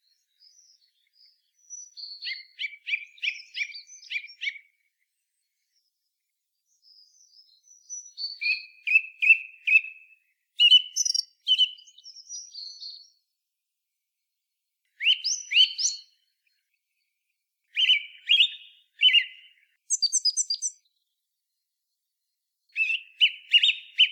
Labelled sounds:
Song Thrush (Turdus philomelos)
- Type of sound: song